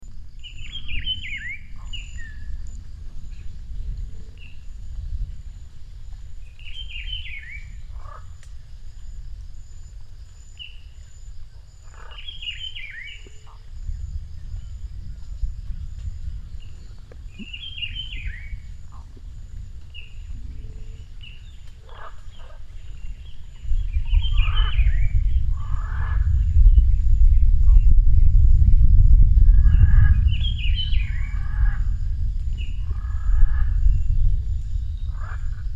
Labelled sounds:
Rufous-browed Peppershrike (Cyclarhis gujanensis)
- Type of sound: song
- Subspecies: gujanensis
- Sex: male
- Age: adult
- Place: Barba Azul Nature Reserve, Beni, Bolivia
- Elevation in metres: 150
- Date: 2021-11-16 15:03
- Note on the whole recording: not seen; thunder